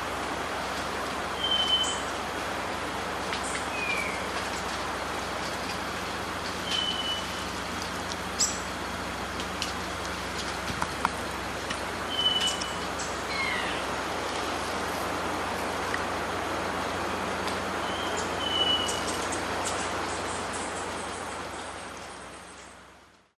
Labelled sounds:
Slate-colored Grosbeak (Saltator grossus)
- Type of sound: song